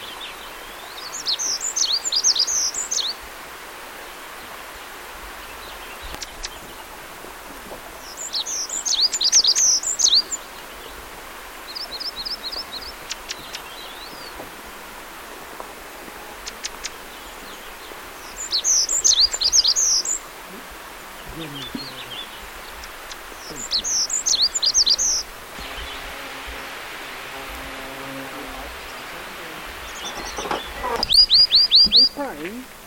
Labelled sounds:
Olive-backed Pipit (Anthus hodgsoni)
- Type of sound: song
- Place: Erlang, Sichuan, China
- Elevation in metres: 2400
- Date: 2015-06-08 08:30